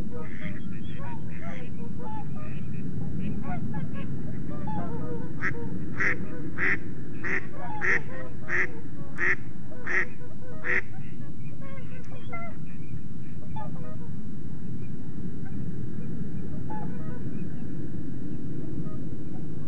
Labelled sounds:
Mallard (Anas platyrhynchos)
- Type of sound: call